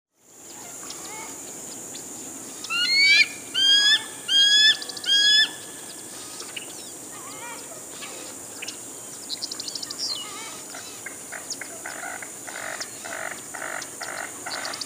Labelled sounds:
Bald Eagle (Haliaeetus leucocephalus)
- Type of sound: call
- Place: Viera Wetlands, Florida, United States
- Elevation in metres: 10
- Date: 2015-11-19 07:58